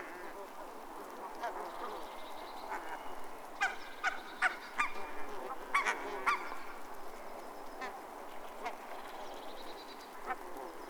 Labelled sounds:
Barnacle Goose (Branta leucopsis)
- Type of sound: Flock of Barnacle geese feeding in the park